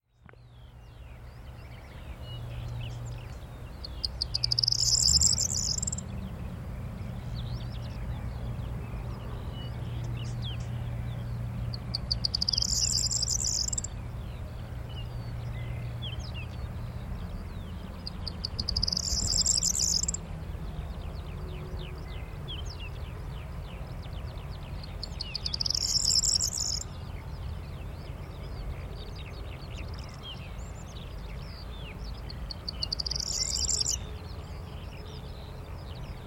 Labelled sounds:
Corn Bunting (Emberiza calandra)
- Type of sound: song
- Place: Berlin, Berlin, Germany
- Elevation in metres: 70
- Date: 2008-04-30 00:00